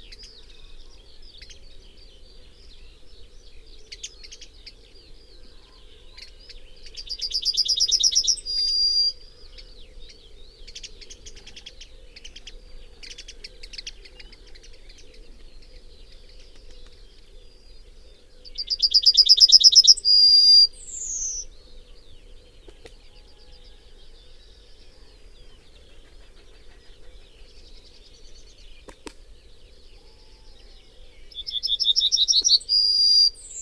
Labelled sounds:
Yellowhammer (Emberiza citrinella)
- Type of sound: song